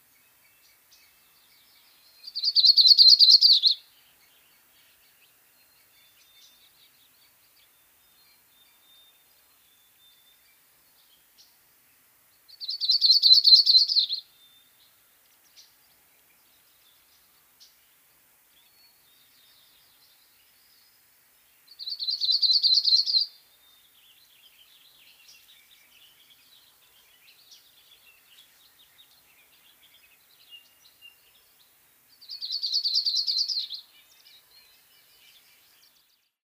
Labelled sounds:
Audubon's Warbler (Setophaga auduboni)
- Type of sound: song